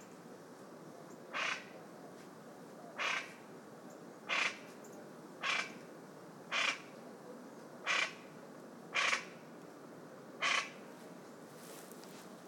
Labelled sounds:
Plain Chachalaca (Ortalis vetula)
- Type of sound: call